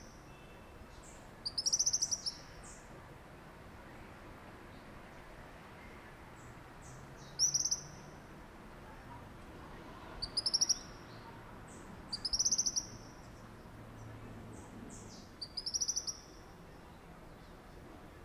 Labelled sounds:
Tropical Kingbird (Tyrannus melancholicus)
- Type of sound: song